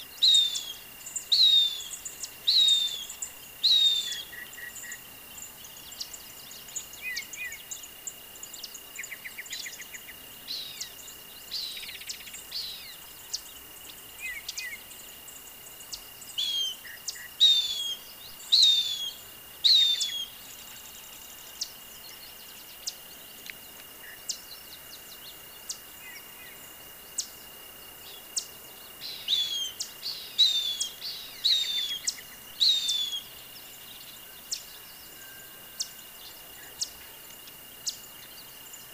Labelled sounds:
Cooper's Hawk (Accipiter cooperii)
- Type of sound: call